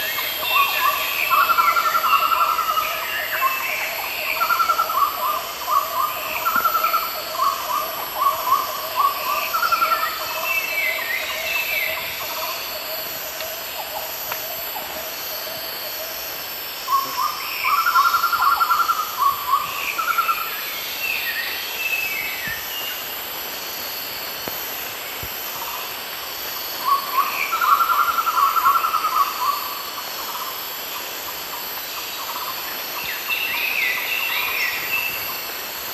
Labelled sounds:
Chestnut-rumped Babbler (Stachyris maculata)
- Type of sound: song
- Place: Ulu Temburong, Temburong, Brunei
- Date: 2021-06-05 07:46